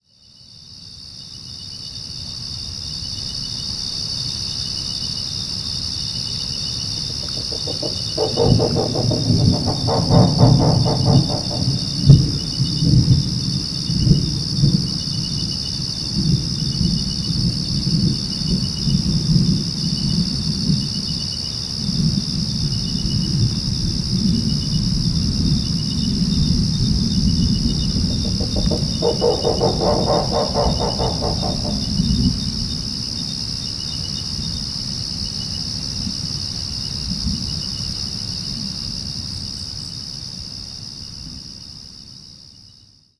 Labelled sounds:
Rusty-barred Owl (Strix hylophila)
- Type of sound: duet, song
- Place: Ruta Nacional 101, entre A. Ñandú y A. Central, Parque Nacional Iguazú, Misiones, Argentina
- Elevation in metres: 260
- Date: 2021-06-19 21:30
- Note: Thunder is heard behind the song of the owls